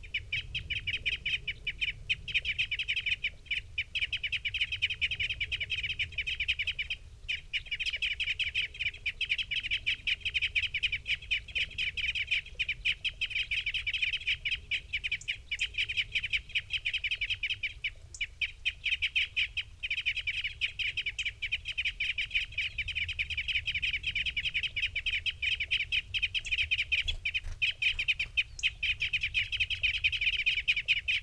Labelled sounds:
Red Crossbill (Loxia curvirostra)
- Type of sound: call